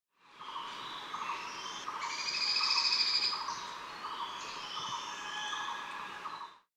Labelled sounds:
Grey-capped Pygmy Woodpecker (Yungipicus canicapillus)